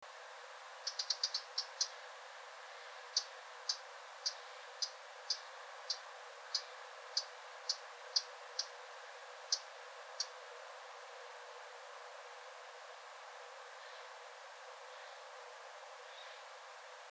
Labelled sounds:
Eurasian Blackcap (Sylvia atricapilla)
- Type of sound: alarm call
- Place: Bobingen / Schwettinger -in Bayern, Germany
- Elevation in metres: 516
- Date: 2018-09-05